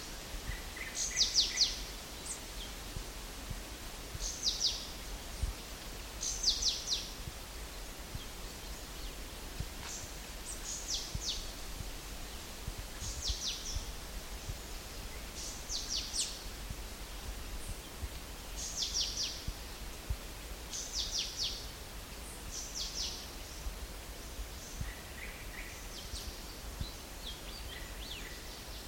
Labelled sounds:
Black-faced Grosbeak (Caryothraustes poliogaster)
- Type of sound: call
- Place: La Vaquita Camp, Saslaya NP, BOSAWAS, Nicaragua
- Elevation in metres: 550
- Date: 2016-03-17 12:00
- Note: Primary forest. Bird singing from the canopy. Recording not modified